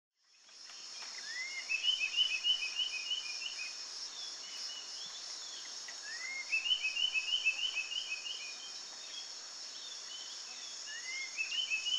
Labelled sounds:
White-browed Scrub Robin (Cercotrichas leucophrys)
- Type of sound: song
- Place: North of Kawambwa, Luapula province, Zambia
- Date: 2016-09-17 13:00